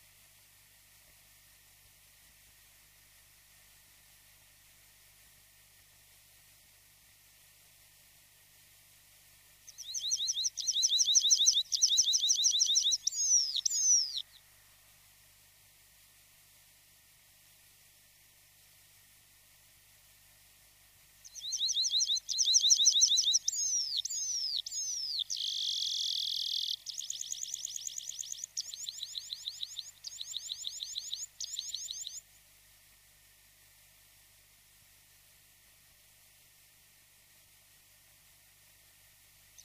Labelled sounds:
Red-throated Pipit (Anthus cervinus)
- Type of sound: song